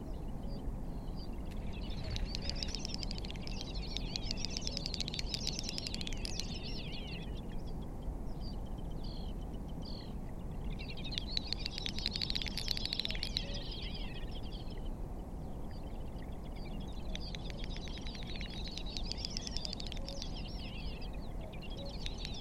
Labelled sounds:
Great Snipe (Gallinago media)